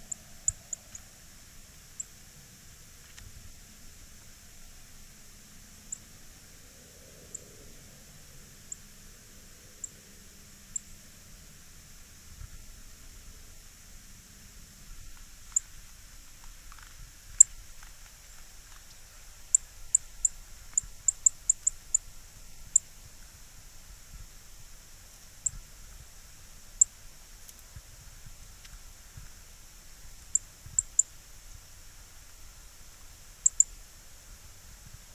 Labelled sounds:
Sagebrush Sparrow (Artemisiospiza nevadensis)
- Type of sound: call